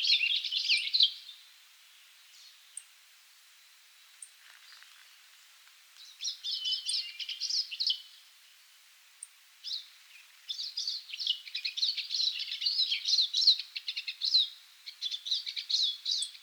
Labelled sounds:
Pine Siskin (Spinus pinus)